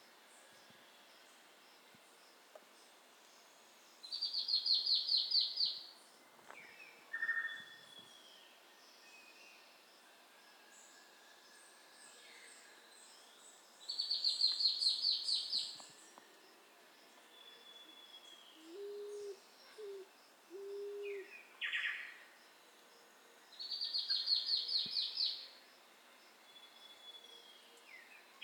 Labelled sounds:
Scaled Pigeon (Patagioenas speciosa)
- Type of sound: song